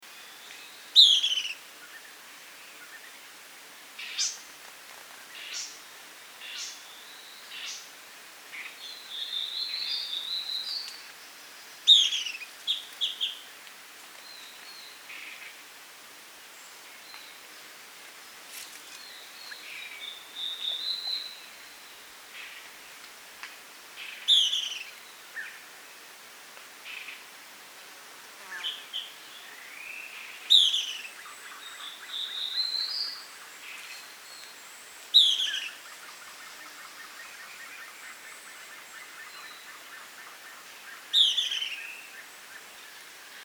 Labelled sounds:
Grey-breasted Flycatcher (Lathrotriccus griseipectus)
- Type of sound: song
- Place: Jorupe NR, Loja, Ecuador
- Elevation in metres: 650
- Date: 2018-03-26